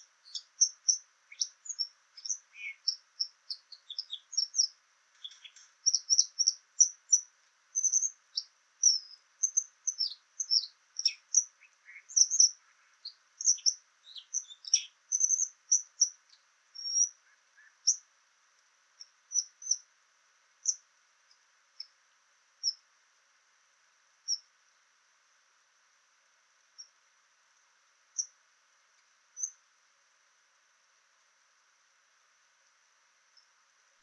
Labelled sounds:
White-throated Dipper (Cinclus cinclus)
- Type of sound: song